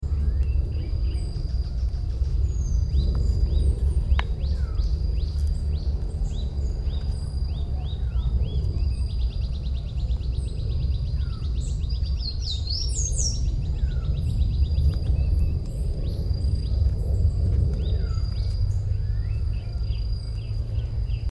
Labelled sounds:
Violaceous Euphonia (Euphonia violacea)
- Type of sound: song
- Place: Nazaré Paulista, São Paulo, Brazil
- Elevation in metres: 1000
- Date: 2014-11-21 18:30